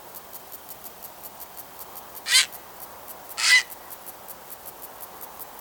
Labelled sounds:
Grey Heron (Ardea cinerea)
- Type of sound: nocturnal flight call
- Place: Arrondissement de Villefranche-sur-Saône (near Arnas), Rhône, Auvergne-Rhône-Alpes, France
- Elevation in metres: 190
- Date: 2021-09-08 23:00